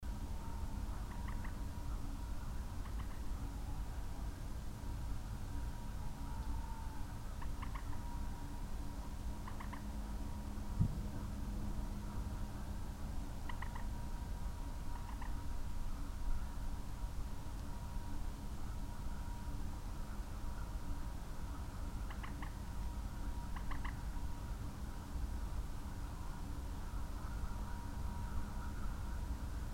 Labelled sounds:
Common Moorhen (Gallinula chloropus)
- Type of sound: call, flight call
- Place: Ryedale District, (near Helperthorpe), North Yorkshire, England, United Kingdom
- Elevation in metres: 70
- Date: 2020-03-17 00:30